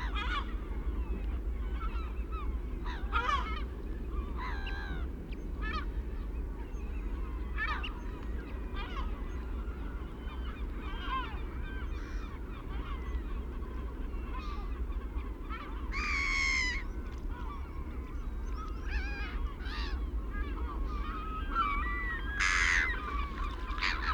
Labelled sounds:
Black-headed Gull (Chroicocephalus ridibundus)